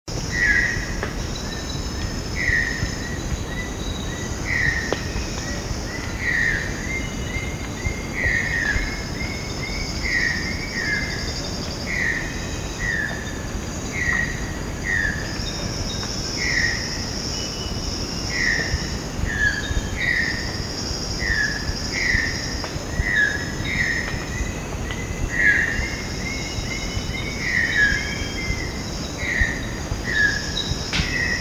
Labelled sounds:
Channel-billed Toucan (Ramphastos vitellinus)
- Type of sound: song
- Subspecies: culminatus
- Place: Sucumbíos: Garzacocha, Ecuador
- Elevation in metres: 190
- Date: 2007-10-07